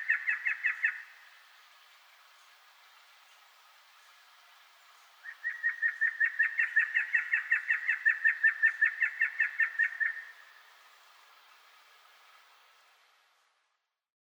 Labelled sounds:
Mountain Quail (Oreortyx pictus)